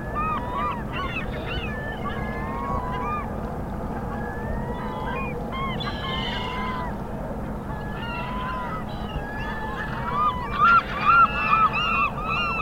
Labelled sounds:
Glaucous-winged Gull (Larus glaucescens)
- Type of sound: call